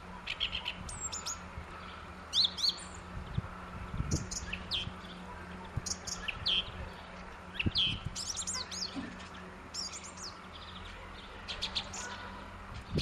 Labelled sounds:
Song Thrush (Turdus philomelos)
- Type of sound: song